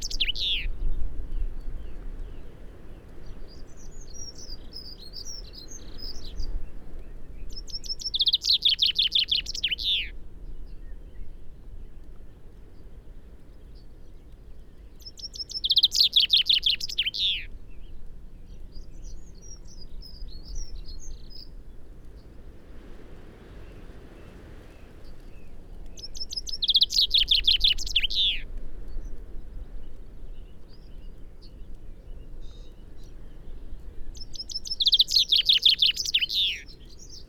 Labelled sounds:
Common Chaffinch (Fringilla coelebs)